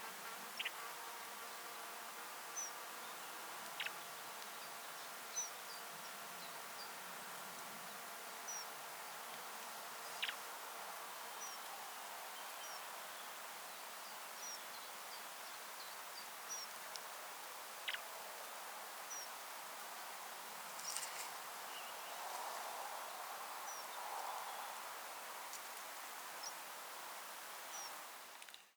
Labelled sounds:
Dunnock (Prunella modularis)
- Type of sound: alarm call